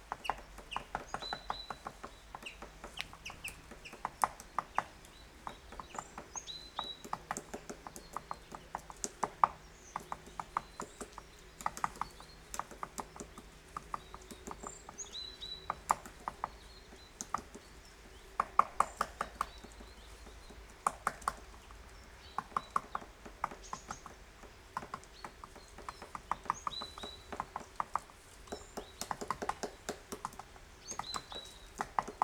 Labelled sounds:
Great Spotted Woodpecker (Dendrocopos major)
- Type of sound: call